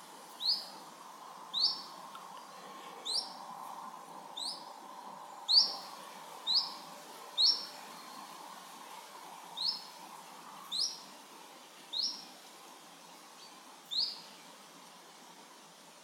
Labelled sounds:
Common Chiffchaff (Phylloscopus collybita)
- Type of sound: call